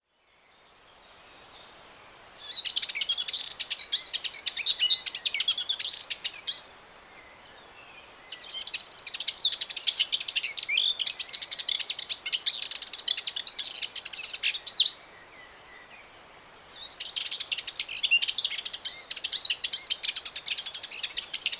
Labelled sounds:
Eastern Subalpine Warbler (Curruca cantillans)
- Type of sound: song
- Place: Ripe di Civitella, TE, Italy
- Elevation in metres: 700
- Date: 2016-06-03 13:00
- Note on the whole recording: A rather collaborative male, follows me on the trail for some 50 meters while singing non-stop